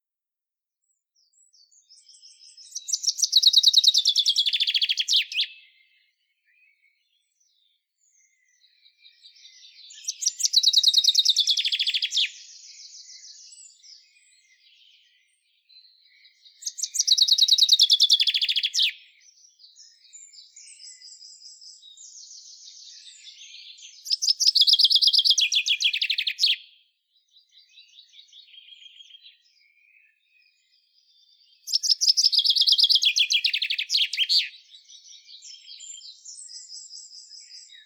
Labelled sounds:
Common Chaffinch (Fringilla coelebs)
- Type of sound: song
- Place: Essen-Fischlaken, Ruhrgebiet, Nordrhein-Westfalen, Germany
- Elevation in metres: 130
- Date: 2017-03-26 06:57